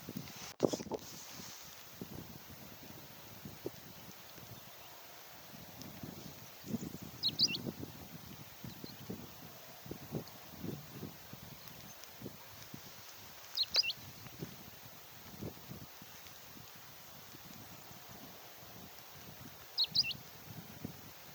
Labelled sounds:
Stubble Quail (Coturnix pectoralis)
- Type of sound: call
- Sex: male
- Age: adult
- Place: Balliang, Greater Geelong City, Victoria, Australia
- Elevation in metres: 150
- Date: 2020-02-18 09:00
- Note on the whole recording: The recording was normalised and a high pass filter was used. A number of birds were calling in short, wet grassland. None were seen or flushed